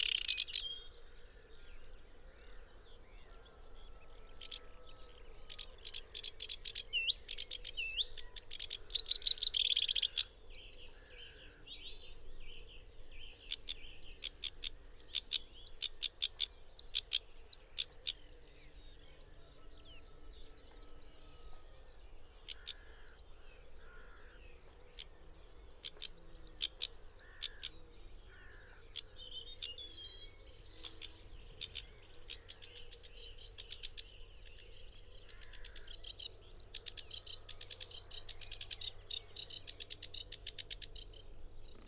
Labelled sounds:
Sedge Warbler (Acrocephalus schoenobaenus)
- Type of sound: song